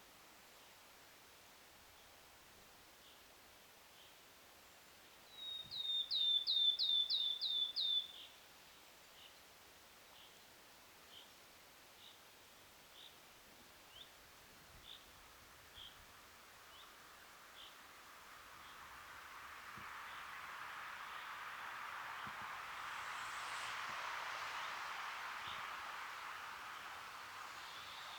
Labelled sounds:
Wood Warbler (Phylloscopus sibilatrix)
- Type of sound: song